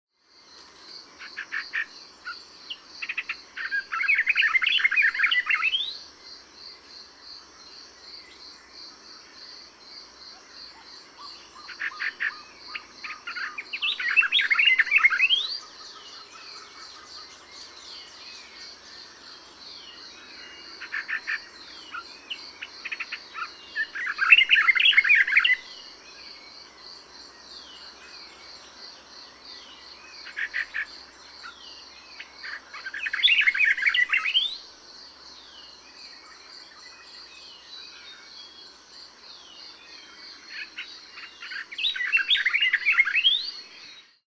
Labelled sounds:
Little Greenbul (Eurillas virens)
- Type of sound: song
- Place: Abuko Nature Reserve, Gambia
- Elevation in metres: 10
- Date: 2018-06-19 6:45